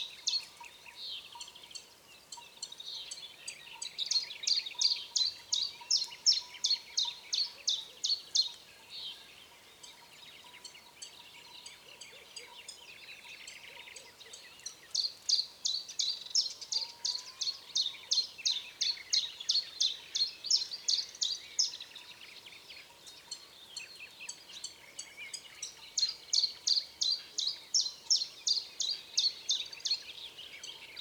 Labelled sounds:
Common Chiffchaff (Phylloscopus collybita)
- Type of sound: song